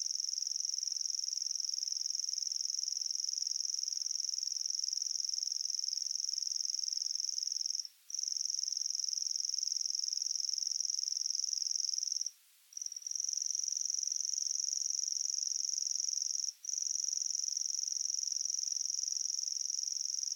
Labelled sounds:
Common Grasshopper Warbler (Locustella naevia)
- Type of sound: song